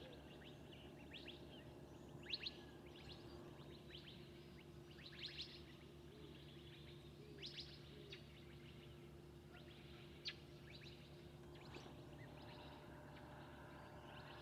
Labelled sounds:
Curve-billed Thrasher (Toxostoma curvirostre)
- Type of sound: call